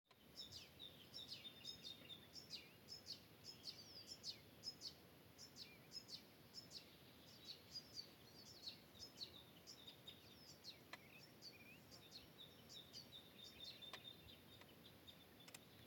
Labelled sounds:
Red Crossbill (Loxia curvirostra)
- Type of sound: call, subsong
- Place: San Giovanni in Fiore, Province of Cosenza, Calabria, Italy
- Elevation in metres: 1400
- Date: 2023-03-16 15:10